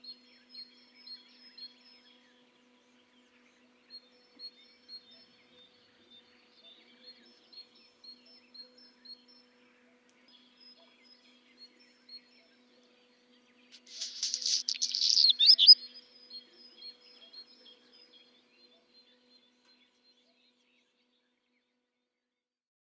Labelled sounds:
Black Redstart (Phoenicurus ochruros)
- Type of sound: song